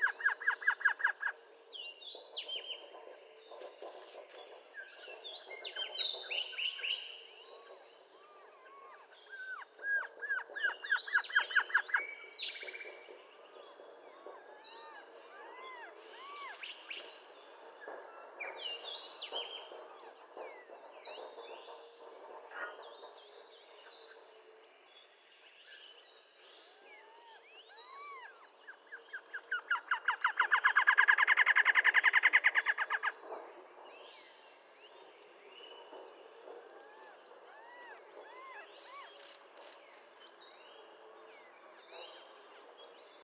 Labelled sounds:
Citreoline Trogon (Trogon citreolus)
- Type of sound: song